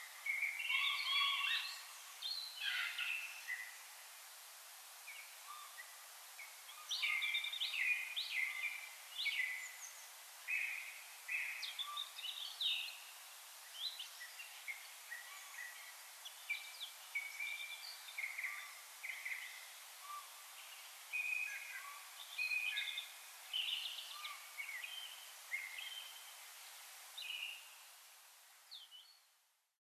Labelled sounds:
Eurasian Jay (Garrulus glandarius)
- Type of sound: call